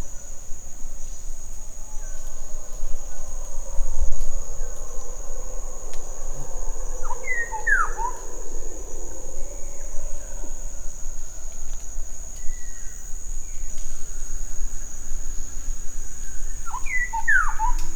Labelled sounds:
Black-bellied Wren (Pheugopedius fasciatoventris)
- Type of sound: song